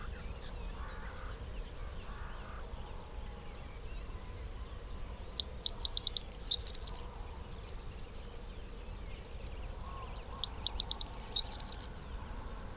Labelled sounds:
Corn Bunting (Emberiza calandra)